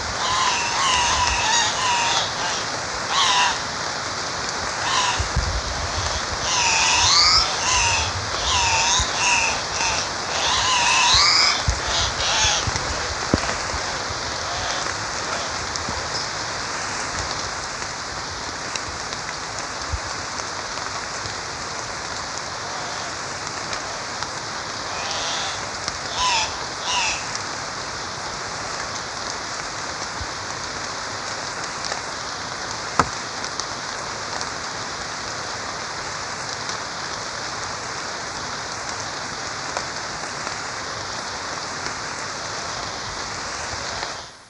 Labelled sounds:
Andean Cock-of-the-rock (Rupicola peruvianus)
- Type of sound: song